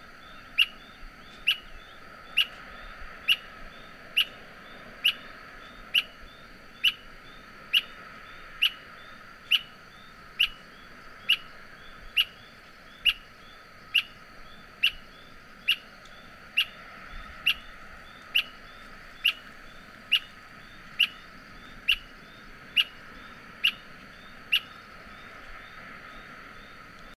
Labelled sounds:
Brasilia Tapaculo (Scytalopus novacapitalis)
- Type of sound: song